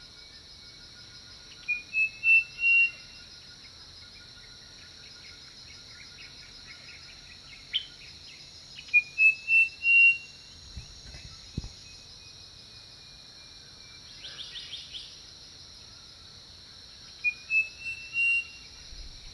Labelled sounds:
Scaly-breasted Illadopsis (Illadopsis albipectus)
- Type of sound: song
- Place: Semuliki Forest NP, Uganda
- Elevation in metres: 700
- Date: 2023-07-07 07:00